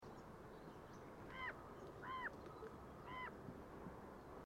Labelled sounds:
Fan-tailed Raven (Corvus rhipidurus)
- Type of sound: flight call
- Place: السودة, Abha, Aseer Province, Saudi Arabia
- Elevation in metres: 2800
- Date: 2022-08-17 12:30